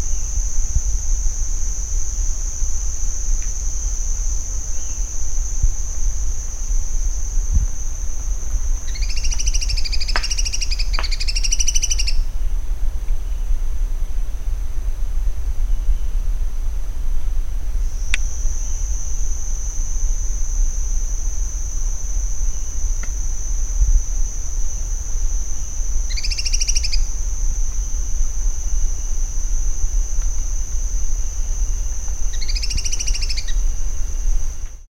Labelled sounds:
Gold-ringed Tanager (Bangsia aureocincta)
- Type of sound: song